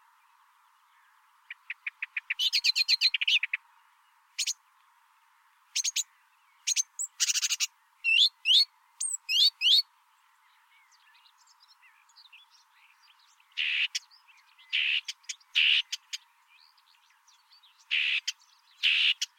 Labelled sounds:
Marsh Warbler (Acrocephalus palustris)
- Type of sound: song